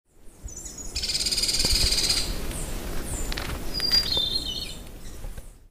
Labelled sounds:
Hairy Woodpecker (Leuconotopicus villosus)
- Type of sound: flight call
- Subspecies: extimus
- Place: Villa Mills, Costa Rica
- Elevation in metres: 3000
- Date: 2017-07-24 07:30
- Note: one bird flew over me and called as it flew